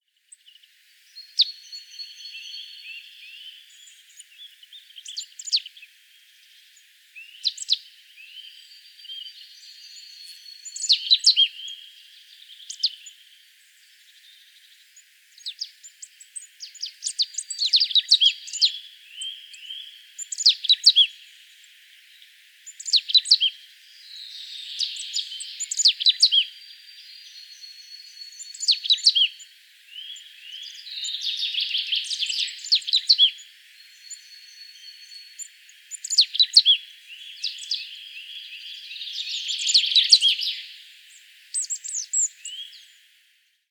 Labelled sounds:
Coal Tit (Periparus ater)
- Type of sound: call
- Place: Riesewohld, Dithmarschen, Schleswig-Holstein, Germany
- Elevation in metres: 55
- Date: 2012-03-27